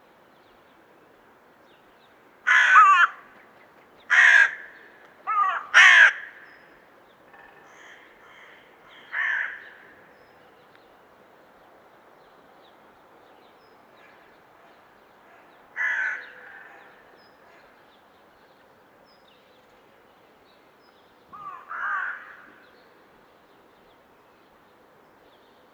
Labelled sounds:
Hooded Crow (Corvus cornix)
- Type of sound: call